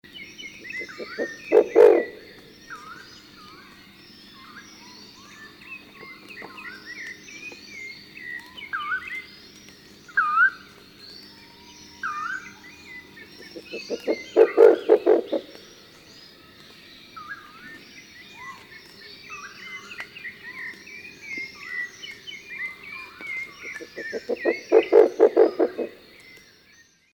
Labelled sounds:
Rusty-barred Owl (Strix hylophila)
- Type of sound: song
- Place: Intervales State Park. Residential area, Brazil
- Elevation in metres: 830
- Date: 2003-10-08 05:17
- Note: Edge of secondary montane forest. After playback of a pre-recorded tape of the song